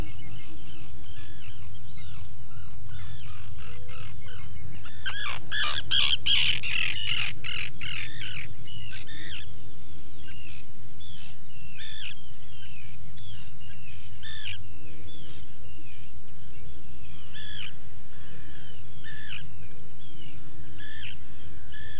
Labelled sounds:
Common Tern (Sterna hirundo)
- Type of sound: flight call
- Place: Carne, Wexford, County Wexford, Ireland
- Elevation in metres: 0
- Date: 2022-07-14 07:30